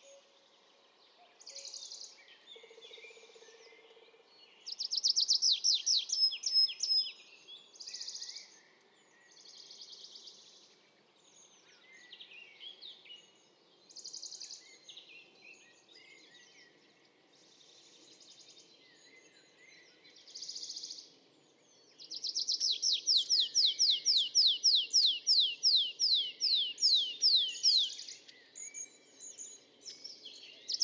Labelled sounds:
Tree Pipit (Anthus trivialis)
- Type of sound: song